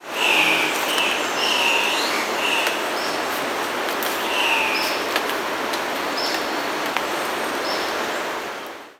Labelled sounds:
Andean Cock-of-the-rock (Rupicola peruvianus)
- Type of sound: song
- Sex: male
- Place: REFUGIO PAZ DE LAS AVES, Metropolitan District of Quito, Pichincha, Ecuador
- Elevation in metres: 1900
- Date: 2019-01-15 07:00
- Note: A lek of 13 males displaying about 30 yards or more away